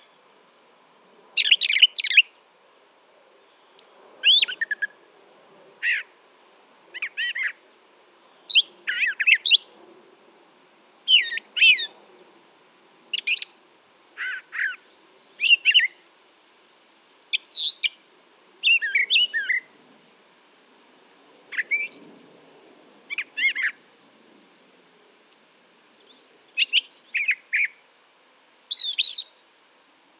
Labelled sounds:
Brown Thrasher (Toxostoma rufum)
- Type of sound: song